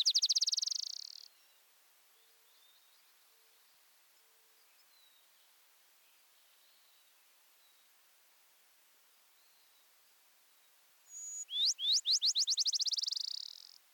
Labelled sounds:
Black-chinned Sparrow (Spizella atrogularis)
- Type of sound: song